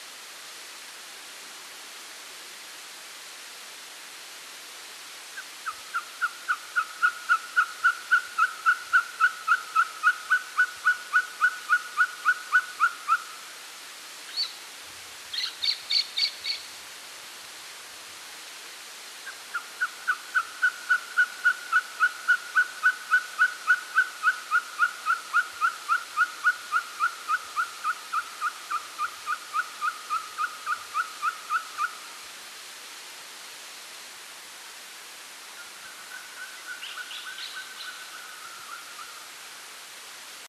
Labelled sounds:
Austral Pygmy Owl (Glaucidium nana)